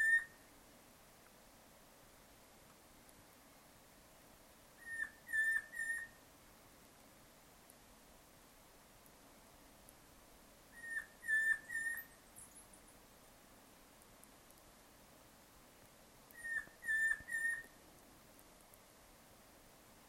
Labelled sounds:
Rufous-faced Antpitta (Grallaria erythrotis)
- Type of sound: song